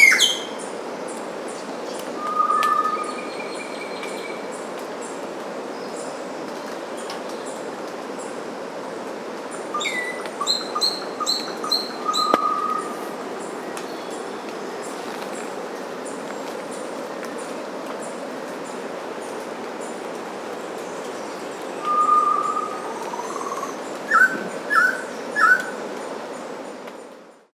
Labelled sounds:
Subtropical Cacique (Cacicus uropygialis)
- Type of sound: song